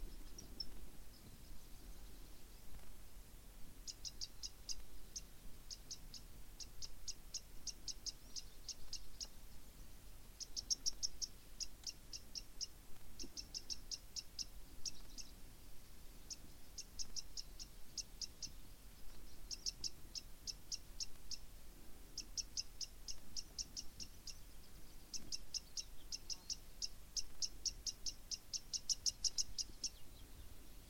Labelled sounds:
Scarlet-tufted Sunbird (Nectarinia johnstoni)
- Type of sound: call
- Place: Nkanda, Wilaya ya Kisoro, Mkoa wa Magharibi, Uganda
- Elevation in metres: 3400
- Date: 2005-11-19 12:00
- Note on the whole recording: No modification. The recording was taken on the rim of the Gahinga Volcano crater, in the afro-alpine vegetation zone. I saw Scarlet-tufted Sunbirds, but we were in a cloud and I did not see if it was the Scarlet-tufted Sunbird calling. The only other songbird in this area was Streaky Seedeater. Compared with the other recordings on Xenocanto by this species, I believe it was indeed the Scarlet-tufted Sunbirds making the calls